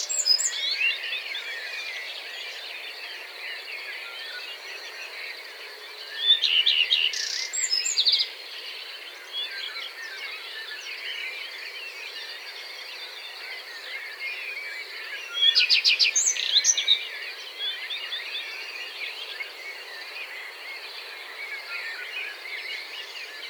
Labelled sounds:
Common Redstart (Phoenicurus phoenicurus)
- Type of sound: song